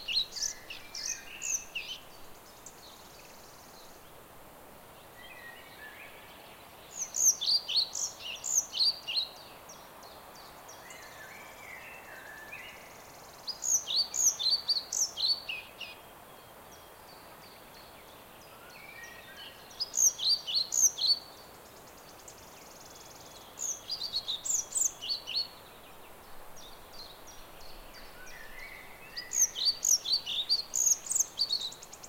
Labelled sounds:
European Pied Flycatcher (Ficedula hypoleuca)
- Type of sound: song